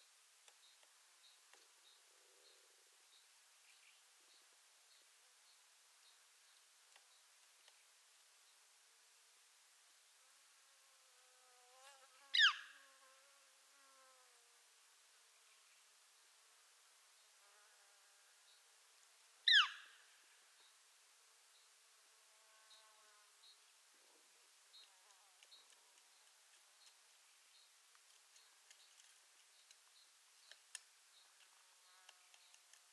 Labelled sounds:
Northern Flicker (Colaptes auratus)
- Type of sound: call